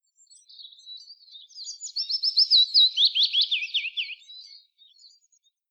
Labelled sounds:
Willow Warbler (Phylloscopus trochilus)
- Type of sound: song
- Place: Holzwarchetal, Liège, Wallonne, Belgium
- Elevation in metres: 600
- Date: 2015-04-19 12:49